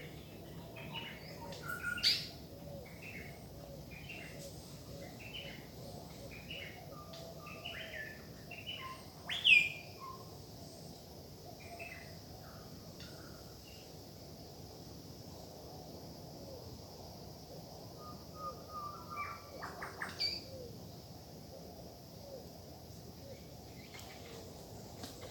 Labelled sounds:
Arafura Shrikethrush (Colluricincla megarhyncha)
- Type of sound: song